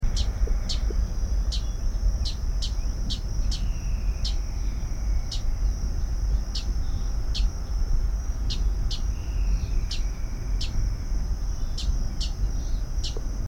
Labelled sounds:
Common Yellowthroat (Geothlypis trichas)
- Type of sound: call
- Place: Minatitlan, refineria de SAnta Alejandrina, Veracruz, Mexico
- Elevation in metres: 40
- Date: 2013-03-27 09:00
- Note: a female calling